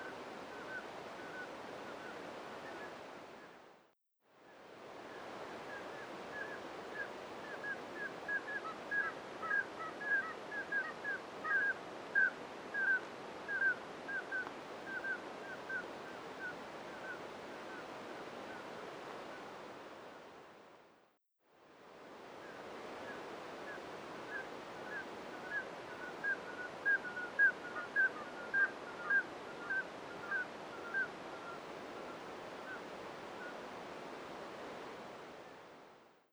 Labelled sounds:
Common Scoter (Melanitta nigra)